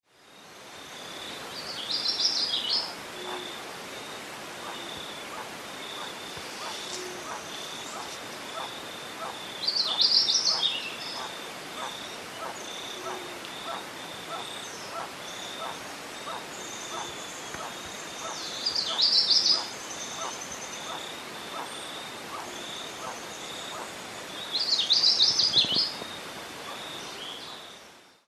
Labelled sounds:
Brown-capped Vireo (Vireo leucophrys)
- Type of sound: song
- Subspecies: josephae
- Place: Carretera El Cisne - Ambocas, Loja, Ecuador
- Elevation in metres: 1600
- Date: 2010-12-26 06:30